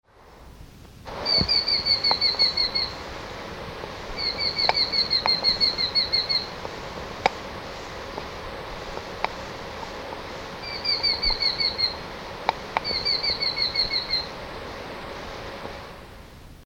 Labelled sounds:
Paramo Tapaculo (Scytalopus opacus)
- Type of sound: call
- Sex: female
- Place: Napo: Laguna Papallacta, Ecuador
- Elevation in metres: 3350
- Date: 1984-05-16
- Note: Tape ref. 1983-84 IIIA no.184a